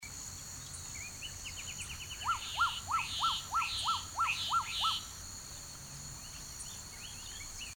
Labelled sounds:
Black-capped Donacobius (Donacobius atricapilla)
- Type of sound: flight call, song
- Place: Humedal Los Donacobius, Vda San Jorge - Morelia, Caquetá, Colombia
- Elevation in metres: 240
- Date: 2021-08-02 08:30
- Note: vocalización sobre rivera de rio, bosque ripario